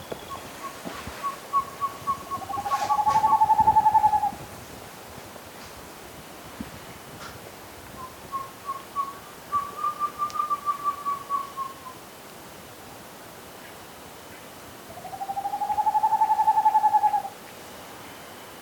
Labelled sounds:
Santa Marta Screech Owl (Megascops gilesi)
- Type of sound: song
- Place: Santa Marta, Magdalena, Colombia
- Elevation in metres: 2300
- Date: 2021-11-27 05:00